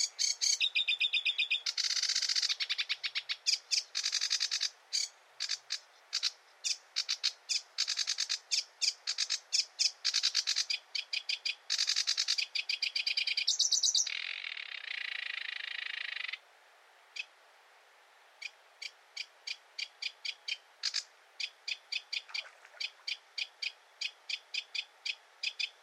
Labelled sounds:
Sedge Warbler (Acrocephalus schoenobaenus)
- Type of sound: song